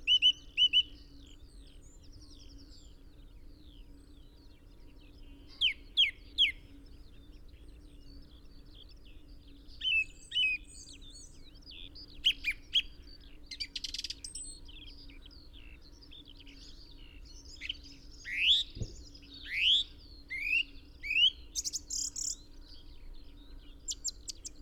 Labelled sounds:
Song Thrush (Turdus philomelos)
- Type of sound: song